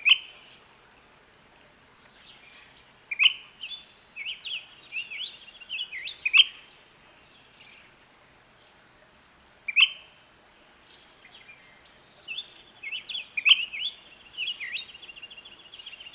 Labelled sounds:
Ash-throated Flycatcher (Myiarchus cinerascens)
- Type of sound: call